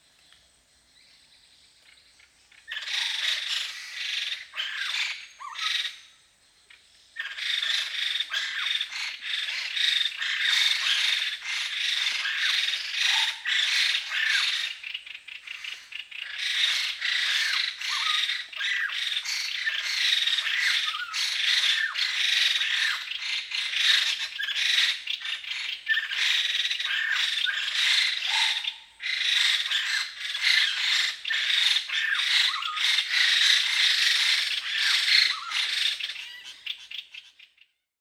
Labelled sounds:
White-crested Laughingthrush (Garrulax leucolophus)
- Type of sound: call